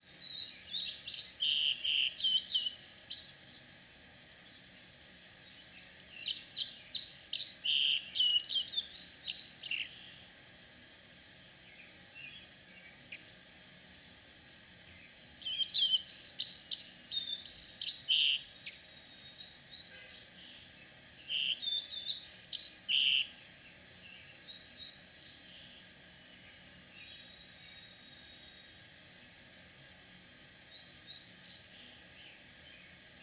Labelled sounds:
White-crowned Sparrow (Zonotrichia leucophrys)
- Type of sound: song
- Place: Toronto, Toronto Division, Ontario, Canada
- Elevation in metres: 120
- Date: 2021-05-04 08:00